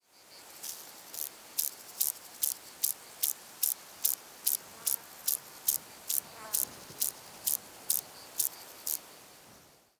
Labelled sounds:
Pink-palped Toothed Grasshopper (Stenobothrus bolivarii)
- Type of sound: calling song
- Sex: male
- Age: adult
- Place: Sierra Norte (near Rascafría), Madrid, Comunidad de Madrid, Spain
- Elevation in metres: 1700
- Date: 2018-08-05 13:00